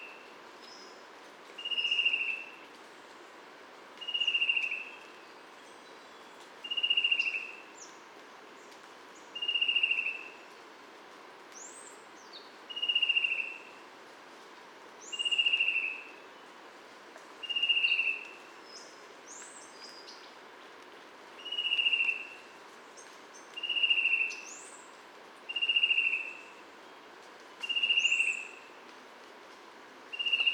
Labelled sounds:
Chestnut-breasted Cuckoo (Cacomantis castaneiventris)
- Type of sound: song